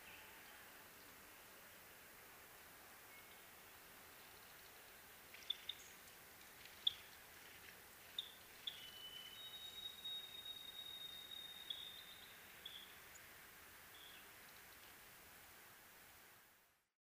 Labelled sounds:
Purple Finch (Haemorhous purpureus)